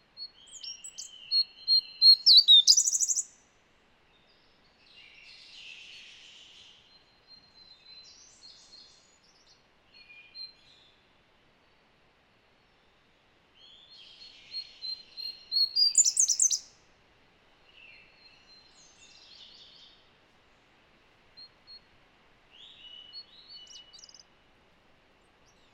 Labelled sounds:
Indian Blue Robin (Larvivora brunnea)
- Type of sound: song